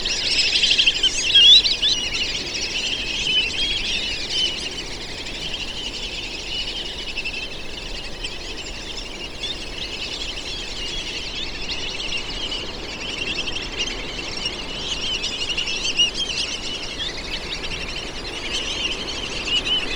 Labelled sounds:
Black-bellied Whistling Duck (Dendrocygna autumnalis)
- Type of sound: flight call